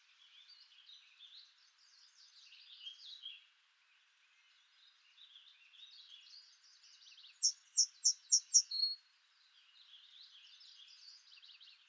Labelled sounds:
Song Sparrow (Melospiza melodia)
- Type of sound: song